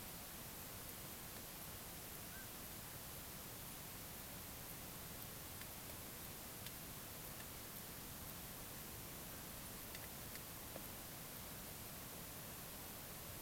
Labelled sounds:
Black-crowned Night Heron (Nycticorax nycticorax)
- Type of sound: nocturnal flight call
- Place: EIN Alta Garrotxa - Cingles de Gitarriu, Spain
- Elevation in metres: 950
- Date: 2020-08-30 23:00
- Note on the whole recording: NFCGarrotxa2020. AM5. Recorded with Audiomoth+parabollic dish. No sound filtering or any other modifications. Habitat: Mountain pass in open mixed eurosiberian forest